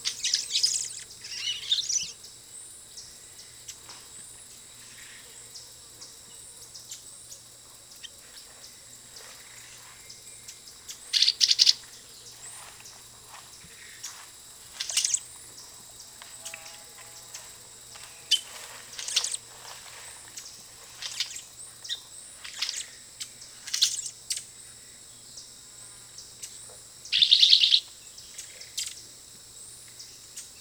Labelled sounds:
Rufous-bellied Euphonia (Euphonia rufiventris)
- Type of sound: song